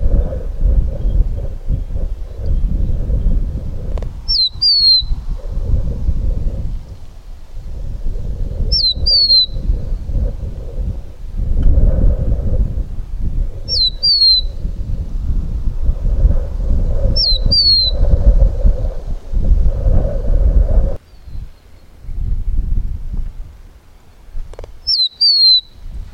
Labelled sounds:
Rufous-naped Lark (Mirafra africana)
- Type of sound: call